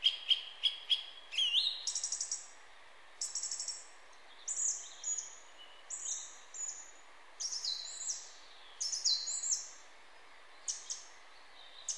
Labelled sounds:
Song Thrush (Turdus philomelos)
- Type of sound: song